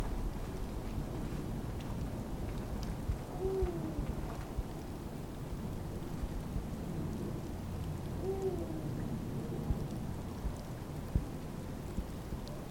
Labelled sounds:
Eurasian Eagle-Owl (Bubo bubo)
- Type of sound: song
- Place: Hainaut, Belgium
- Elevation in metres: 20
- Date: 2017-02-10 18:29